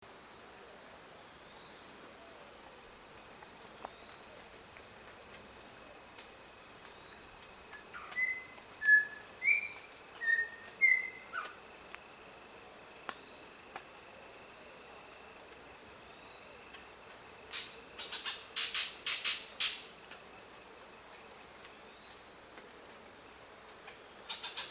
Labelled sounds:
Sooty Ant Tanager (Habia gutturalis)
- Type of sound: call, song
- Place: Santiago, Antioquia, Colombia
- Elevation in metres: 1100
- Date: 2017-04-20 11:30